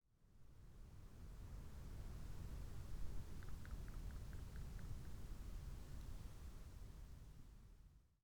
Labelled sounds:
Northern Raven (Corvus corax)
- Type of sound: flight call
- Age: adult
- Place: A'Bhrideanach, Isle of Rum, Scotland, United Kingdom
- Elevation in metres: 130
- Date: 2022-03-05 14:35
- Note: Unusual call